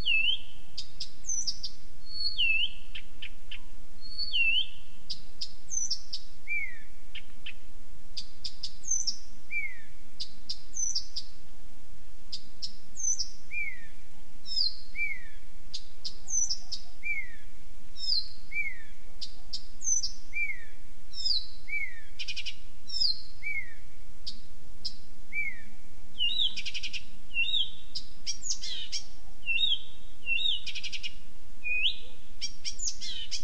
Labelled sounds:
Blyth's Reed Warbler (Acrocephalus dumetorum)
- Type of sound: song